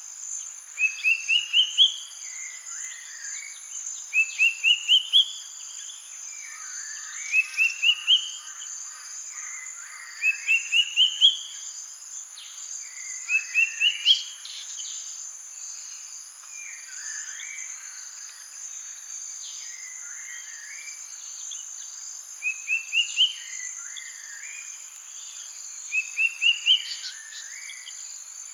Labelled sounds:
Square-tailed Drongo-Cuckoo (Surniculus lugubris)
- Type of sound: song